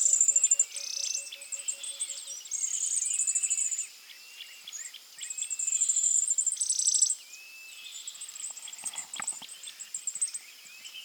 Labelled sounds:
Red-throated Twinspot (Hypargos niveoguttatus)